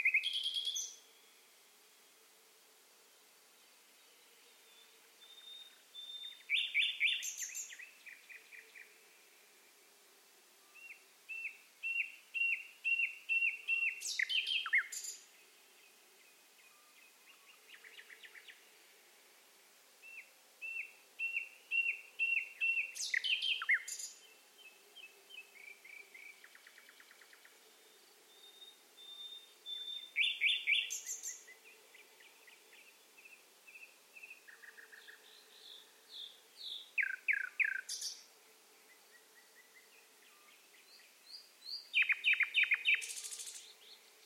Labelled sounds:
Common Nightingale (Luscinia megarhynchos)
- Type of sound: song